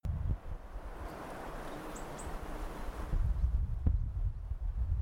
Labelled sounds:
Wood Warbler (Phylloscopus sibilatrix)
- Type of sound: call
- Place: Kilmore Quay, Wexford, County Wexford, Ireland
- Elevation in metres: 0
- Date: 2017-05-03 12:00
- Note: Calls from a migrant bird on Great Saltee island